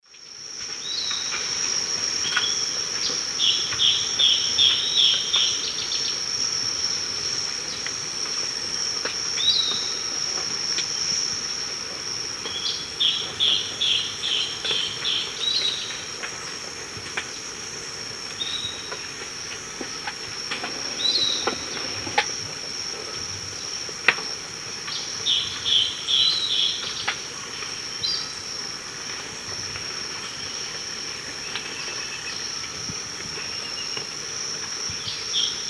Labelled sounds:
Striated Antbird (Drymophila devillei)
- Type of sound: song
- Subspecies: devillei
- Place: Napo: El Para, E of Archidona, Ecuador
- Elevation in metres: 750
- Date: 2000-02-27 16:00